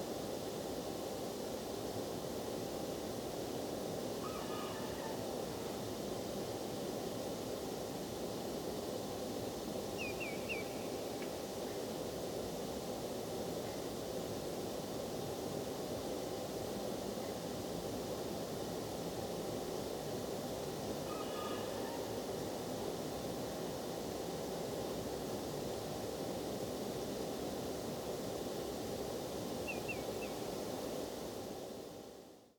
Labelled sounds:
Common Greenshank (Tringa nebularia)
- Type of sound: nocturnal flight call